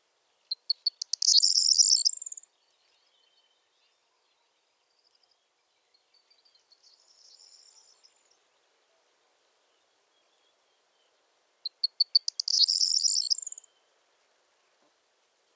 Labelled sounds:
Corn Bunting (Emberiza calandra)
- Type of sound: song